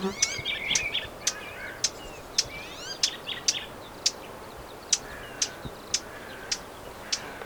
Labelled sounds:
Lesser Whitethroat (Curruca curruca)
- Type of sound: call
- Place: Gedser, Gedser bird observatory and ringing station (GFU), Denmark
- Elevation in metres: 5
- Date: 2016-06-04 13:00